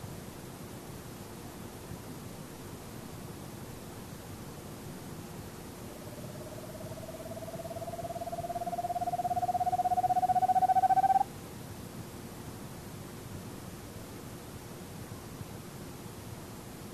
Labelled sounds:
Undulated Antpitta (Grallaria squamigera)
- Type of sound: song